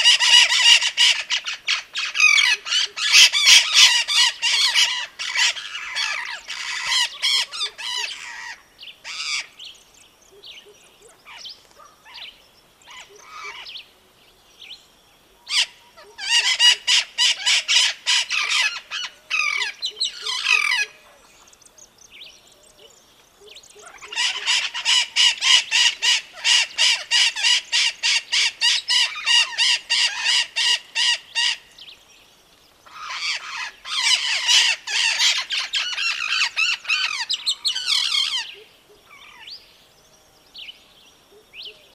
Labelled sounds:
White-fronted Amazon (Amazona albifrons)
- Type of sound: song